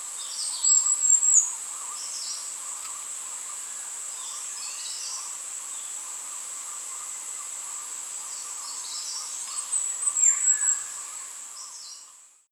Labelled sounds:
Chestnut-crowned Warbler (Phylloscopus castaniceps)
- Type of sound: song